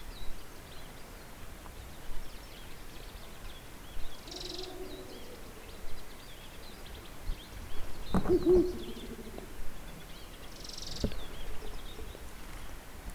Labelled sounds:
Lesser Horned Owl (Bubo magellanicus)
- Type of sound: song